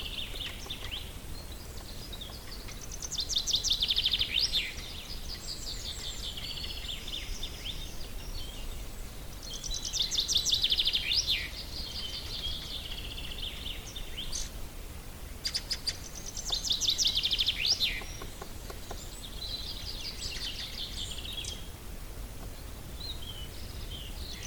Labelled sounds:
Common Chaffinch (Fringilla coelebs)
- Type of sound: song